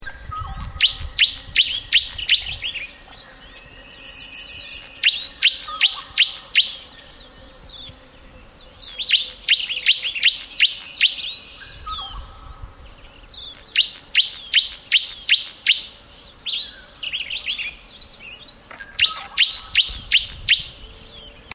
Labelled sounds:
Green-backed Camaroptera (Camaroptera brachyura)
- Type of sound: call
- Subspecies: brachyura
- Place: Bathurst, South Africa
- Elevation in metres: 200
- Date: 2010-09-09 8:14